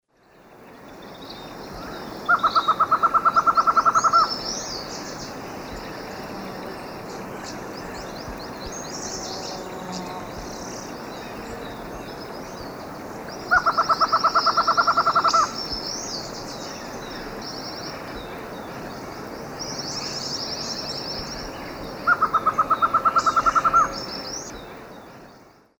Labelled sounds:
Collared Antshrike (Thamnophilus bernardi)
- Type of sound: song
- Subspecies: bernardi
- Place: Loja: Celica-El Empalme road, Ecuador
- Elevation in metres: 900